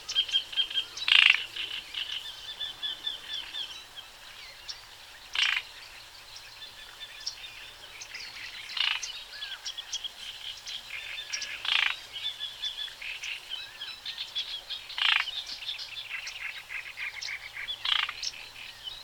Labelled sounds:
Great Reed Warbler (Acrocephalus arundinaceus)
- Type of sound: call
- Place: Lattes, Hérault, Languedoc-Roussillon Midi-Pyrénées, France
- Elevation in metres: 0
- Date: 2017-05-18 10:00
- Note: Tascam DR05 - Parabole Wildtronics preamplified 48kHz 24 bits. Amplified and bass filter by Audacity. 34-LATTES, réserve du Méjean, le 18 mai 2017. Song in background